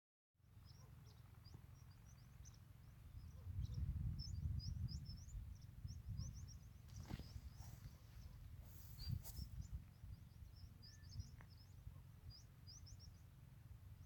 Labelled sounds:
Horned Lark (Eremophila alpestris)
- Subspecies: peregrina
- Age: adult
- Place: Toca, Boyacá, Colombia
- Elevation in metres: 2700
- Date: 2017-10-12 15:00